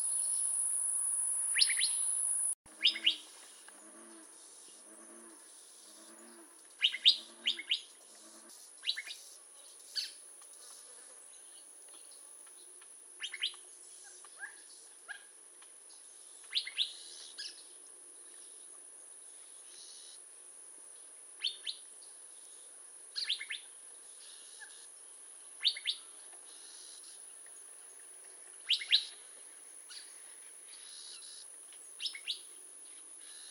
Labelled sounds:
Curve-billed Thrasher (Toxostoma curvirostre)
- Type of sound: call